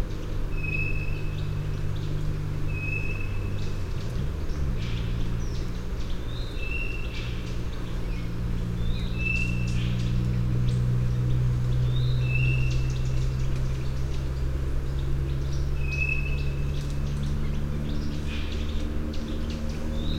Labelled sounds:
Short-tailed Scimitar Babbler (Napothera danjoui)
- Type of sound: song
- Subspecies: parvirostris
- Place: Mang Canh, Kon Tum Province, Vietnam
- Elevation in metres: 1280
- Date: 2017-02-12 16:38
- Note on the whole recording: Late afternoon song. One bird nearby, another in distance